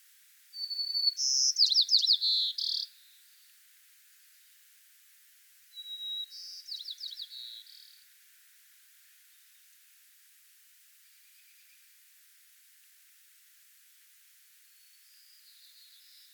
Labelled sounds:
White-crowned Sparrow (Zonotrichia leucophrys)
- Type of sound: song